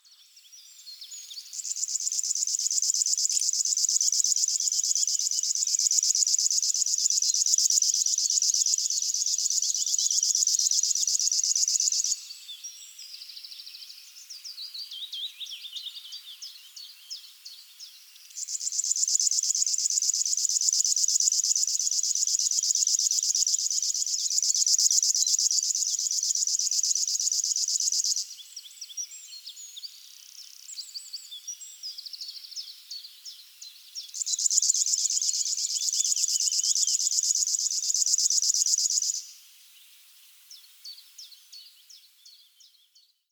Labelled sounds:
River Warbler (Locustella fluviatilis)
- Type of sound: song
- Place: Kandelaar, Zuid-Holland, Netherlands
- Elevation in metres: 0
- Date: 2012-05-22 21:00